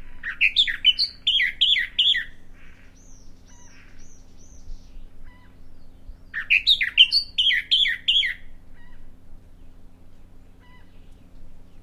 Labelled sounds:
Bahama Mockingbird (Mimus gundlachii)
- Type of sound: song